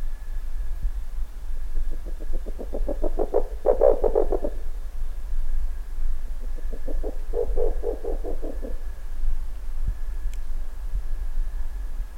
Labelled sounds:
Rusty-barred Owl (Strix hylophila)